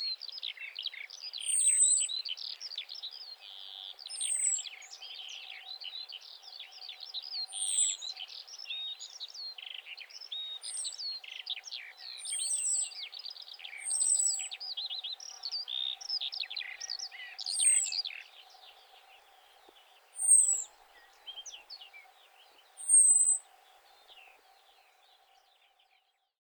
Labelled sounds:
Yellowhammer (Emberiza citrinella)
- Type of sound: alarm call